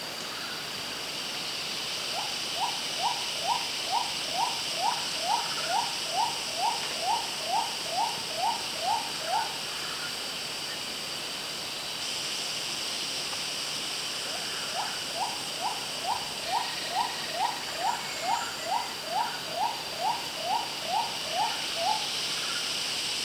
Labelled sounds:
Little Cuckoo-Dove (Macropygia ruficeps)
- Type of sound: song
- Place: Sabah (near Ranau), Bahagian Pantai Barat, Sabah, Malaysia
- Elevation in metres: 1600
- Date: 1982-11-10 14:00